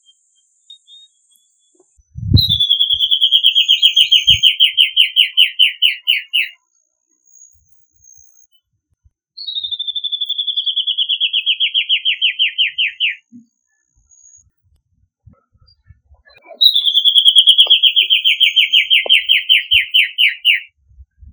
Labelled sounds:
White-bellied Antbird (Myrmeciza longipes)
- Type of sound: aberrant, song
- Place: Agua Linda SSL, Falcón, Venezuela
- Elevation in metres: 650
- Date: 2021-04-21 07:00